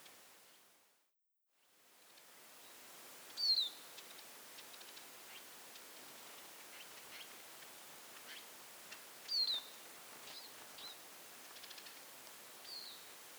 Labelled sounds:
Eurasian Siskin (Spinus spinus)